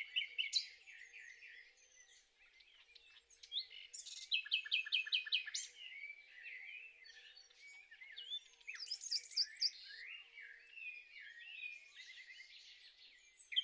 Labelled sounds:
Common Blackbird (Turdus merula)